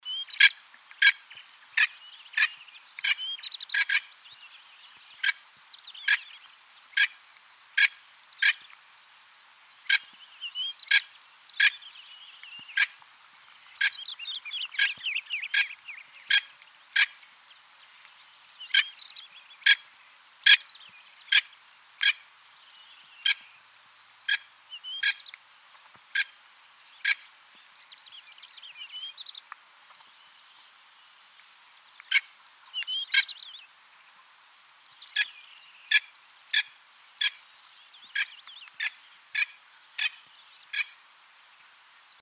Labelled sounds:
Yellow-necked Spurfowl (Pternistis leucoscepus)
- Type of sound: call
- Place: Samburu National Reserve, Samburu County, Kenya
- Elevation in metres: 950
- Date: 2018-11-18 07:47